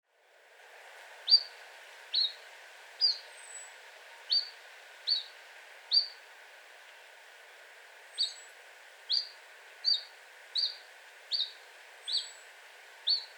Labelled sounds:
Common Chiffchaff (Phylloscopus collybita)
- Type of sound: call
- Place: Gmina Stupsk, mławski, mazowieckie, Poland
- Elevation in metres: 140
- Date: 2016-07-19 11:00